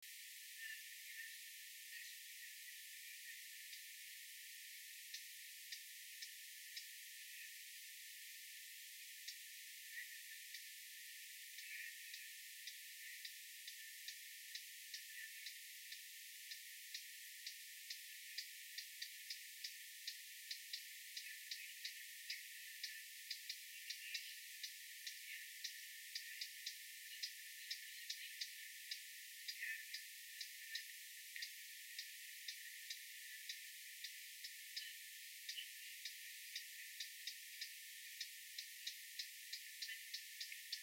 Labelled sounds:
Eurasian Blackcap (Sylvia atricapilla)
- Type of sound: alarm call
- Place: Bobingen / Schwettinger -in Bayern, Germany
- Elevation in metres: 516
- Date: 2018-09-06